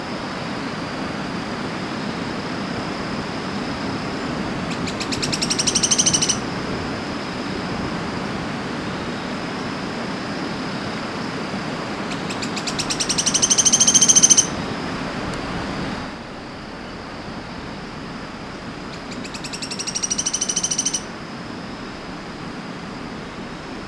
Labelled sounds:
Sharp-tailed Streamcreeper (Lochmias nematura)
- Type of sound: song
- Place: Aguacate, Peru
- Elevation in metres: 1600
- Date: 2016-10-10 17:00